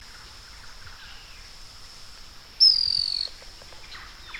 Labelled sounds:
Plain Inezia (Inezia inornata)
- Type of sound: song
- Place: Pantanal, Pixaim area, Mato Grosso, Brazil
- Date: 2005-08-01 09:15
- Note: ID certainty 100%. (Archiv. tape 379 side B track 3 seq. A)